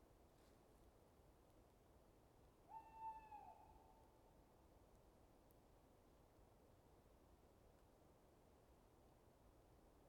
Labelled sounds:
Tawny Owl (Strix aluco)
- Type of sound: call